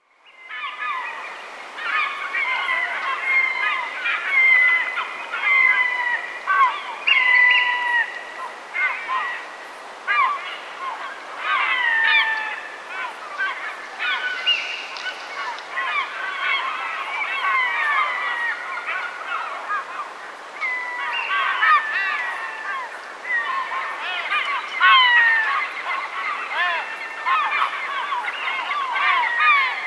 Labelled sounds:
Kelp Gull (Larus dominicanus)
- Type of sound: call
- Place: South Bruny, Tasmania, Australia
- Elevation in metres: 10
- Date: 2014-11-19 21:00